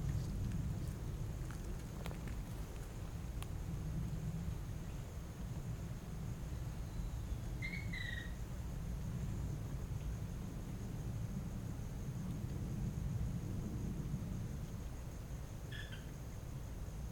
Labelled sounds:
Flammulated Bamboo Tyrant (Hemitriccus flammulatus)
- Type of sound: song